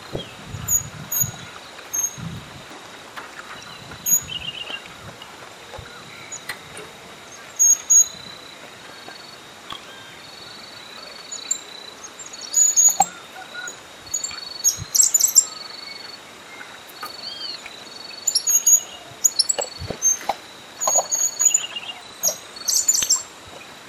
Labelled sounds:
Cattle Tyrant (Machetornis rixosa)
- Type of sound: song
- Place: Santa Rita do Novo Destino, Goiás, Chácara Jayrson, Brazil
- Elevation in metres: 500
- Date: 2020-07-15 6:24